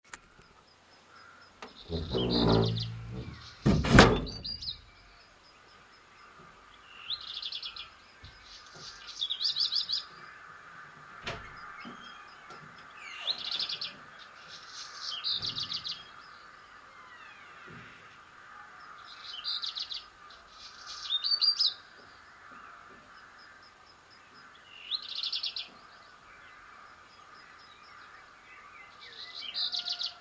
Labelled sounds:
Black Redstart (Phoenicurus ochruros)
- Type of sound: song
- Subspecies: gibraltariensis
- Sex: male
- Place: Toky, Pidvolochys'kyi district, Ternopil's'ka oblast, Ukraine
- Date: 2020-05-01 05:26